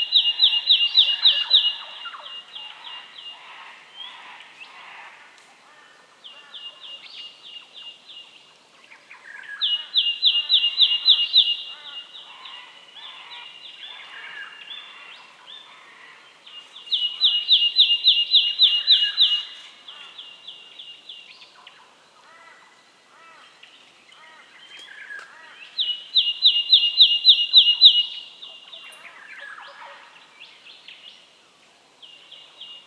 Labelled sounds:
Leaden Flycatcher (Myiagra rubecula)
- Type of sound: song